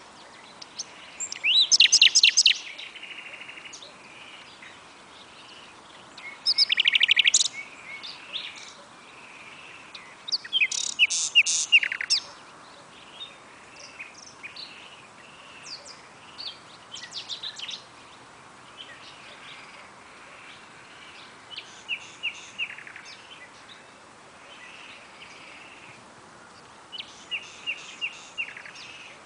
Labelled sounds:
Common Nightingale (Luscinia megarhynchos)
- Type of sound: song